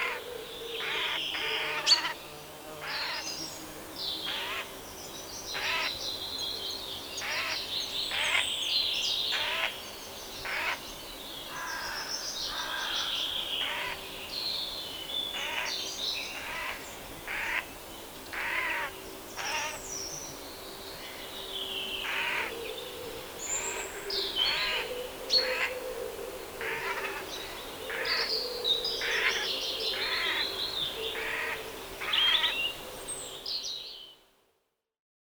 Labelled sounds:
Eurasian Jay (Garrulus glandarius)
- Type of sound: call